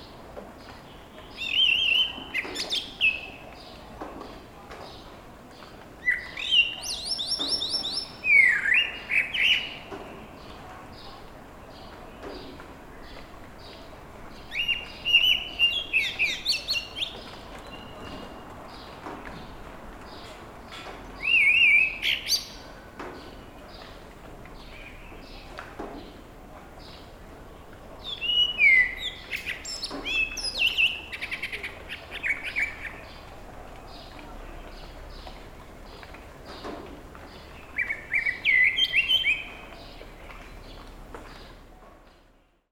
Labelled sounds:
Chinese Blackbird (Turdus mandarinus)
- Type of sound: song